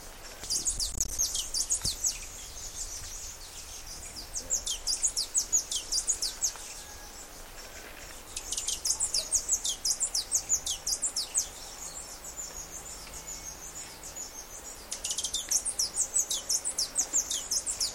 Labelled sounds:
Tyrian Metaltail (Metallura tyrianthina)
- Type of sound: song
- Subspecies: smaragdinicollis
- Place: Calla Calla to Leymebamba, Amazonas, Peru
- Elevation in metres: 2700
- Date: 2014-05-17 08:00
- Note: Several birds seen here lekking? next to the road